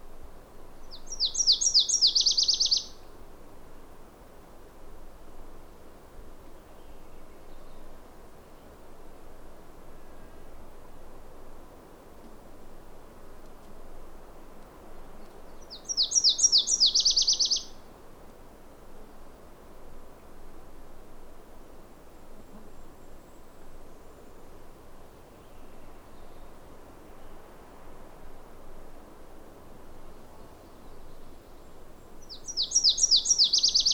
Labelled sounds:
Nashville Warbler (Leiothlypis ruficapilla)
- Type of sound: song